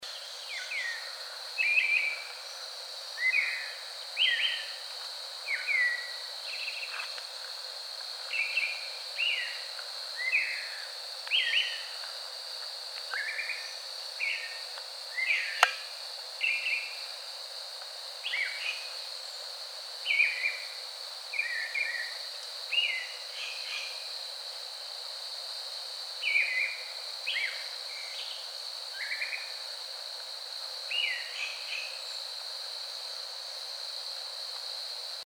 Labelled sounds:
White-throated Thrush (Turdus assimilis)
- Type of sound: song
- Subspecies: assimilis
- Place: Tamaulipas, Rancho del Cielo, Mexico
- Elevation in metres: 1100
- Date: 1991-08-09